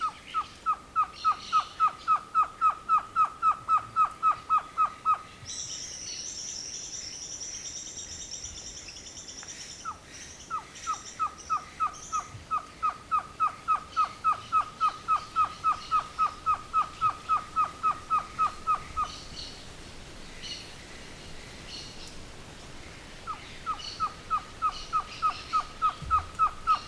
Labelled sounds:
Green-backed Trogon (Trogon viridis)